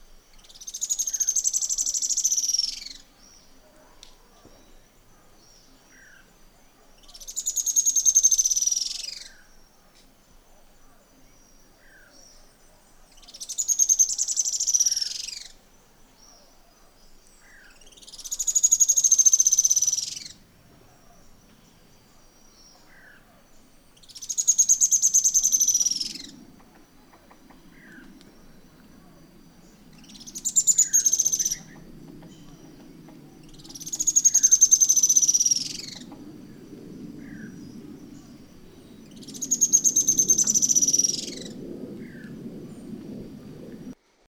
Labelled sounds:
Grey-headed Spinetail (Cranioleuca semicinerea)
- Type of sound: canto